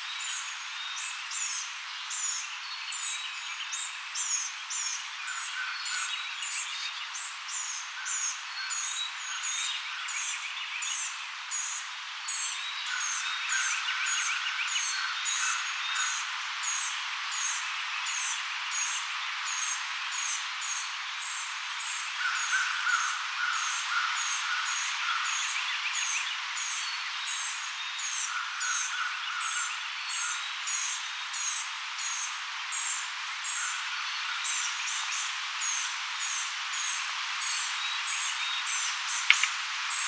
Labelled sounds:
Blue-grey Gnatcatcher (Polioptila caerulea)
- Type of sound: song